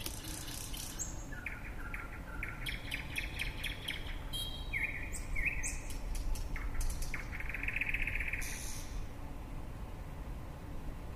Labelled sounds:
Thrush Nightingale (Luscinia luscinia)
- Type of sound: song